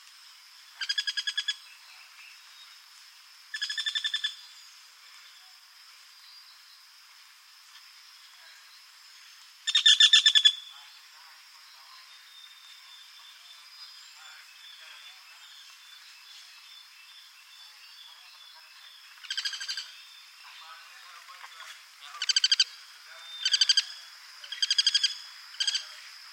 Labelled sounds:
Buff-spotted Flameback (Chrysocolaptes lucidus)
- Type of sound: call
- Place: New Bataan, Compostela Valley, Davao Region, Philippines
- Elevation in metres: 1100
- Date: 2016-05-28 09:30